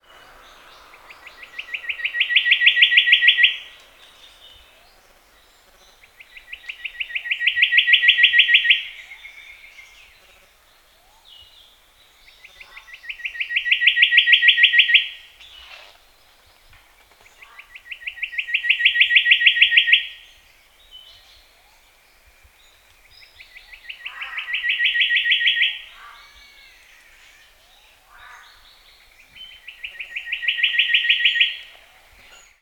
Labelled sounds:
White-throated Treecreeper (Cormobates leucophaea)
- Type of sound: call
- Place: O'Reilly, Scenic Rim Regional, Queensland, Australia
- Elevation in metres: 1000
- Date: 2017-01-10 06:00